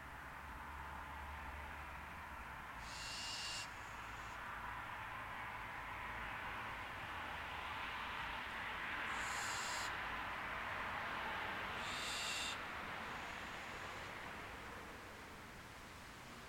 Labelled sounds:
Western Barn Owl (Tyto alba)
- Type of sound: begging call